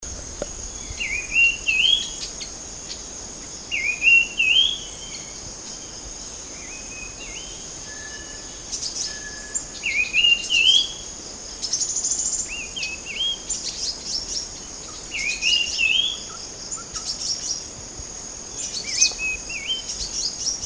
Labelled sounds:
White-chested Babbler (Pellorneum rostratum)
- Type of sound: song
- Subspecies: macropterum
- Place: Rainforest Discovery Center, Forest Trail, Sepilok, Sandakan, Sabah, Malaysia
- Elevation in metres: 50
- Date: 2009-08-06
- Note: Several birds moving about at the edge of the forest